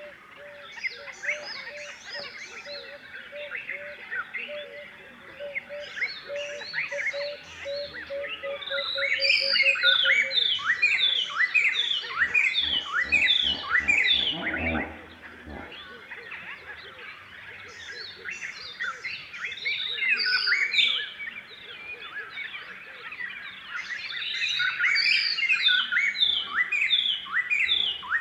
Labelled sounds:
White-browed Robin-Chat (Cossypha heuglini)
- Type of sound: song